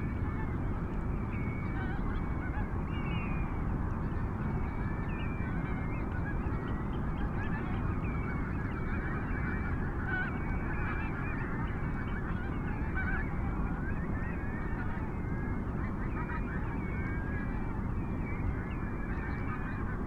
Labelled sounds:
Pink-footed Goose (Anser brachyrhynchus)